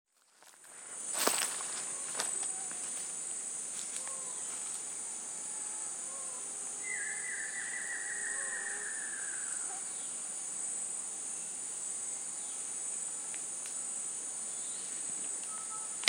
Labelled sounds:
Amazonian Barred Woodcreeper (Dendrocolaptes certhia)
- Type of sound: song
- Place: El Jaguar ProAves Reserve, Colombia
- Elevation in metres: 170
- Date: 2021-03-19 17:40